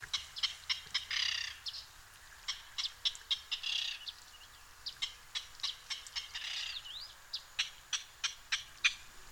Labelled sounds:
Ridgway's Rail (Rallus obsoletus)
- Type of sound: song
- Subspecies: yumanensis
- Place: Ahome, Sinaloa, Mexico
- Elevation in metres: 0
- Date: 2020-06-23 09:00